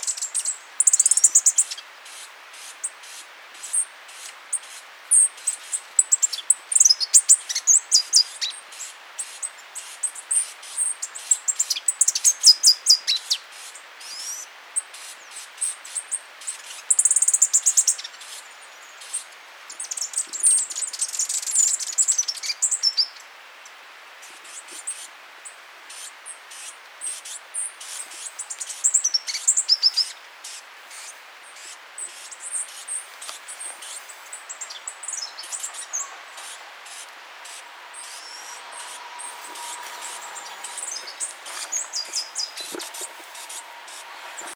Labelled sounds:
White-browed Hemispingus (Kleinothraupis auricularis)
- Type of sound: song